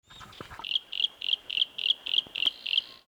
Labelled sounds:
Brown-tailed Apalis (Apalis flavocincta)
- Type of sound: song
- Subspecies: flavocincta
- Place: Baringo Cliffs, Lake Baringo, Kenya
- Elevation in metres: 1000
- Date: 2018-11-04 09:30